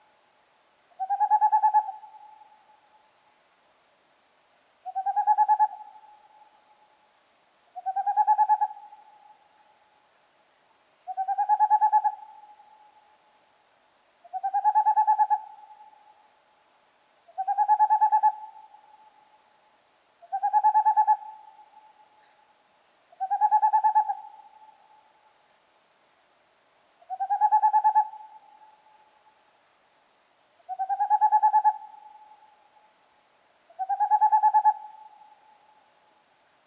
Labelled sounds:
Boreal Owl (Aegolius funereus)
- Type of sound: song